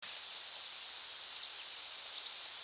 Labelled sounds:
Goldcrest (Regulus regulus)
- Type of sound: call
- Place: Krynica Morska, nowodworski, pomorskie, Poland
- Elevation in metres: 0
- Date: 2017-09-29 17:00